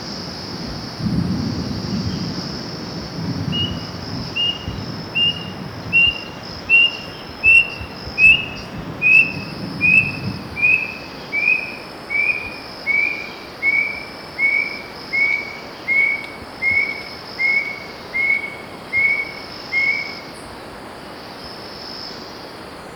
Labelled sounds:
Rusty-breasted Cuckoo (Cacomantis sepulcralis)
- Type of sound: song